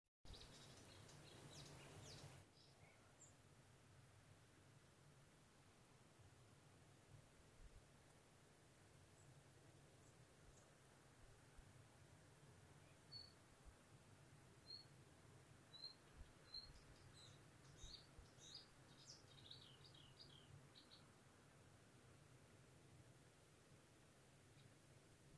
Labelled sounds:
Marsh Warbler (Acrocephalus palustris)
- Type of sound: song
- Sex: male
- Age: adult
- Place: Heda sluss, Ljungsbro, Linköping Municipality, Östergötlands län, Sweden
- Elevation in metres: 70
- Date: 2021-06-29 00:55